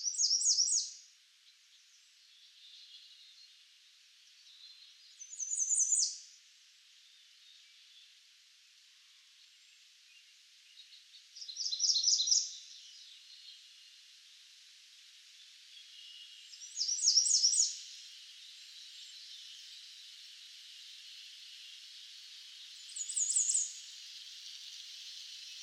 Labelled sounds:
American Redstart (Setophaga ruticilla)
- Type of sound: song